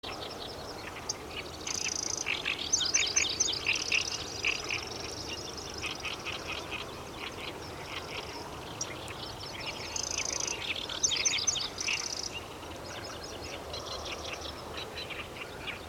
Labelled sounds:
Pallas's Grasshopper Warbler (Helopsaltes certhiola)
- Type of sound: song
- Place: Sibirtsevo, Chernigovskiy rayon, Primorskiy kray, Russian Federation
- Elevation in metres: 70
- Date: 2015-05-24 05:00